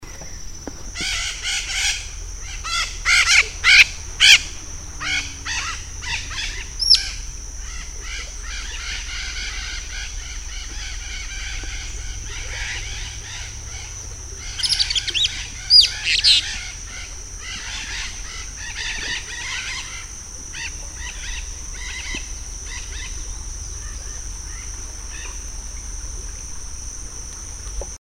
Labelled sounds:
Red-shouldered Macaw (Diopsittaca nobilis)
- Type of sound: call
- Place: Guaraí, Tocantins, Brazil
- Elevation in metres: 260
- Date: 2002-02-05 09:48